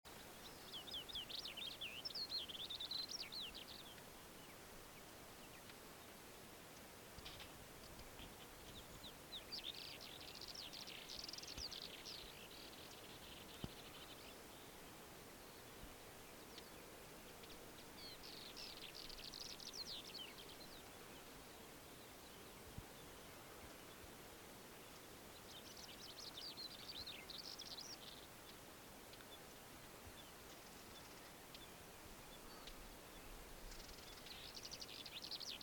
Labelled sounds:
Calandra Lark (Melanocorypha calandra)
- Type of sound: song
- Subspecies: psammochroa
- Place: Kyzylkol Lake, Kazakhstan
- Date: 2009-05-05 12:00